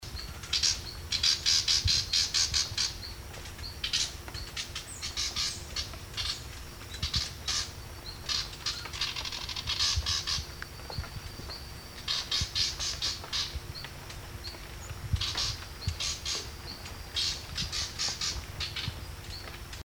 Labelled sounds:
Bay Wren (Cantorchilus nigricapillus)
- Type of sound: call
- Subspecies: nigricapillus
- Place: El Oro: Reserva Buenaventura 9 km WNW Piñas, Ecuador
- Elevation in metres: 750
- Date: 2010-08-04 10:35